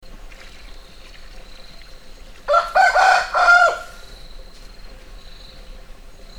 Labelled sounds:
Red Junglefowl (Gallus gallus)
- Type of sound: song
- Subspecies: domesticus
- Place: Northeast Montagne des Français, Madagascar
- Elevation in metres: 140
- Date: 2021-06-21 06:10
- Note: Definitely a domestic bird, though apparently there are some wild populations in Madagascar